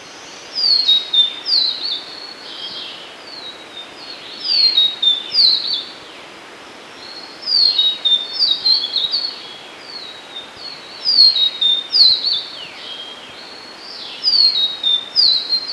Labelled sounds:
Taiwan Vivid Niltava (Niltava vivida)
- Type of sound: song
- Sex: male
- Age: adult
- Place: 溪頭自然教育園區賞鳥步道, Nantou County, Taiwan
- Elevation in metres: 1200
- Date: 1984-07-11 11:20
- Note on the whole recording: One male high up in tree on broadleaf forest slope above the village. Second bird singing in distance